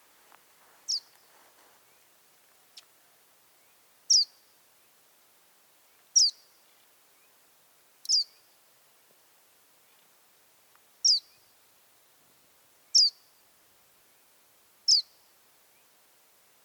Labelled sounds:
Verdin (Auriparus flaviceps)